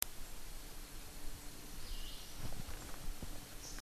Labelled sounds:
Dusky Piha (Lipaugus fuscocinereus)
- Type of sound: song
- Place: Alto Cantagallos, San Vicente, Yariguies, Santander, 06°49’N, 73°22, Colombia
- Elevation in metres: 2400